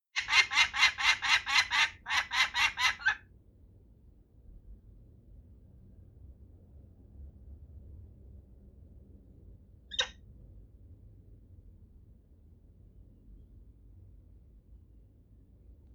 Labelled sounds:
Peregrine Falcon (Falco peregrinus)
- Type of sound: alarm call
- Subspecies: brookei
- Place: Herz Jesu Kirche (near Graz), Graz, Steiermark, Austria
- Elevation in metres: 360
- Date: 2021-05-08 18:00